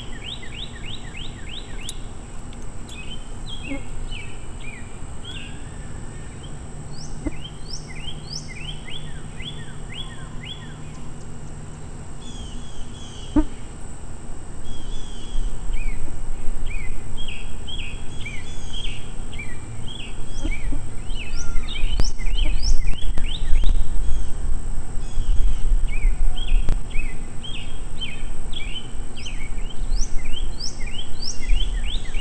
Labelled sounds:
Northern Cardinal (Cardinalis cardinalis)
- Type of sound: song